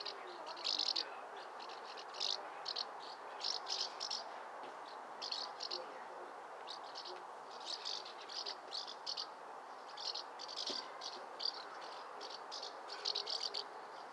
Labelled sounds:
Common House Martin (Delichon urbicum)
- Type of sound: flight call
- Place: Fota Island Resort, Cork, County Cork, Ireland
- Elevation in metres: 20
- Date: 2022-07-13 09:30